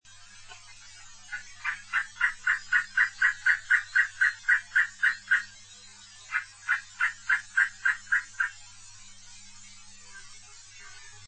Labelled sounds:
Bamboo Foliage-gleaner (Anabazenops dorsalis)
- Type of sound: call
- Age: adult
- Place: Camp Site Sepriato2, Cusco, coordinates-11.49, -72.47, Peru
- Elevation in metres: 400
- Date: 2007-07-22 08:30
- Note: Calls of one bird of unknown sex. Found near an oxbow meander of the Río Camisea (riparian woodland). Searching for food among climbing plants. Identified by Dan Lane